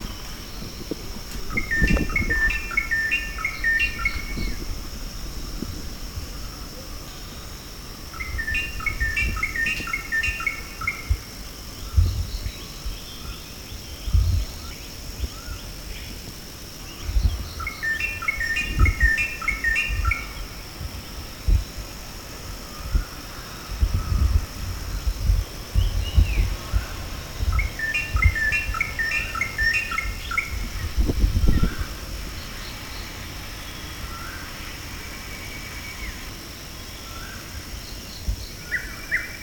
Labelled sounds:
Greater Racket-tailed Drongo (Dicrurus paradiseus)
- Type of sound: song
- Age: adult
- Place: Kumily, Idukki, Kerala, India
- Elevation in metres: 900
- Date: 2020-04-28 07:30
- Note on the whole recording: One individual was seen sitting on top of the bamboo and singing quite loudly and flying to the next tree branch and sung there for 5 minutes and it came back to the bamboo branch again and sung for another 3-4 minutes. The song recorded using Zoom H6 handheld recorder with shotgun microphone